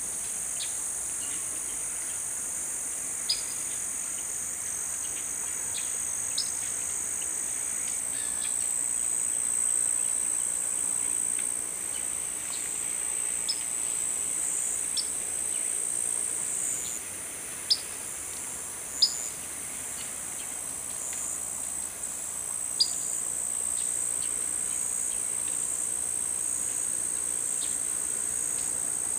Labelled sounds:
Solitary Sandpiper (Tringa solitaria)
- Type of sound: call